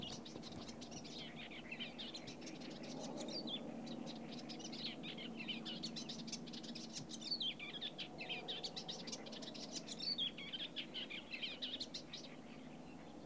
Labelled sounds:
Eastern Olivaceous Warbler (Iduna pallida)
- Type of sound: song
- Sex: male
- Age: adult
- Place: Kanalia Lac Karla, Greece
- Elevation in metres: 50
- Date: 2022-05-11 10:30
- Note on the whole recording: Bird observed in brush bordering the shore of the lake